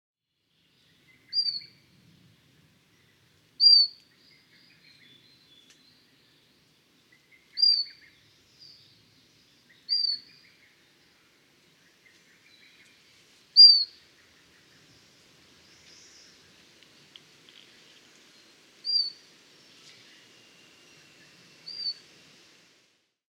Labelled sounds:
Ijima's Leaf Warbler (Phylloscopus ijimae)
- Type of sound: call
- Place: Tairo-Ike, Miyakejima, Japan
- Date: 2015-05-21 11:00